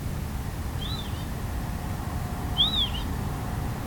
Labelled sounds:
Northern Lapwing (Vanellus vanellus)
- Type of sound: Nocturnal flight call, flight call
- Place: Châlons-en-Champagne, Marne, Grand Est, France
- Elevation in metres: 90
- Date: 2018-10-09 00:00